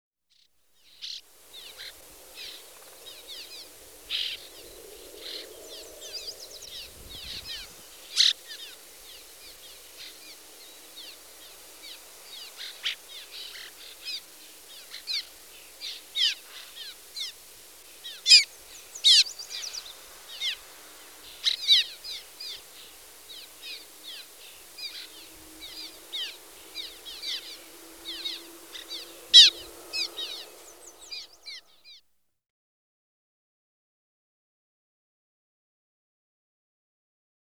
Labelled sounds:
American Cliff Swallow (Petrochelidon pyrrhonota)
- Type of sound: call
- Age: adult
- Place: Corbett Lake, British Columbia, Canada
- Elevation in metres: 1000
- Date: 1981-08-12 08:00
- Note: Mono using one mic in 18'' parabola, recorded on analog cassette tape